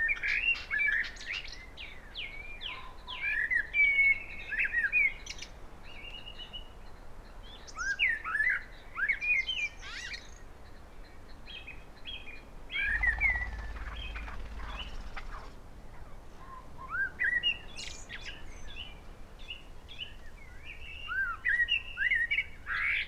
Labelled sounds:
Common Blackbird (Turdus merula)
- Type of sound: song